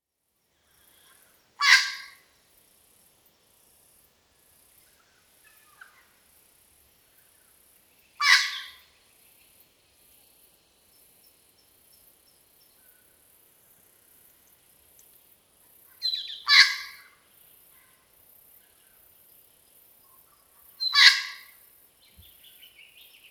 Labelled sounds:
Little Wattlebird (Anthochaera chrysoptera)
- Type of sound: call
- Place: Yuraygir National Park, New South Wales, Australia
- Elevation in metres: 10
- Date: 2015-10-17 08:30